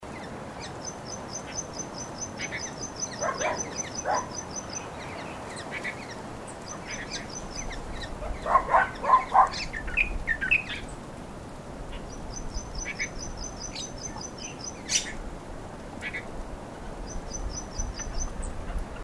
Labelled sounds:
Plain Prinia (Prinia inornata)
- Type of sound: song
- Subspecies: flavirostris
- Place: Fangyuan Township, Changhua County, Taiwan Province, Taiwan
- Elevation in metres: 0
- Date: 2014-04-15 06:31